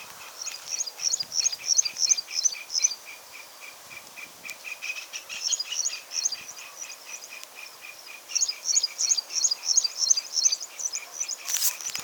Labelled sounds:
Graceful Prinia (Prinia gracilis)
- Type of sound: call
- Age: adult
- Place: Mizrah Hasharon (near Ometz), HaSharon, Center District, Israel
- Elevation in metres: 20
- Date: 2023-01-19 09:00